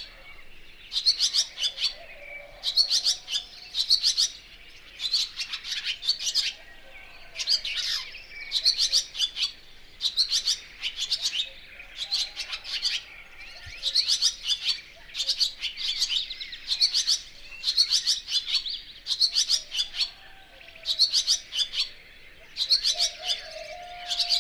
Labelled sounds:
Barn Swallow (Hirundo rustica)
- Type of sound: song